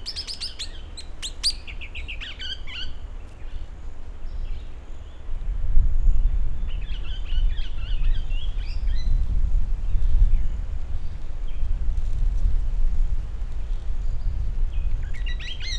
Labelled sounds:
Swift Parrot (Lathamus discolor)
- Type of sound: call
- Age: adult
- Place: North Bruny, Kingborough Council, Tasmania, Australia
- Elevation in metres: 110
- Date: 2023-09-19 13:30
- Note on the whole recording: Nasal contact call and flight call. Background noise cropped out of call in a couple of places and slight increase in gain when exporting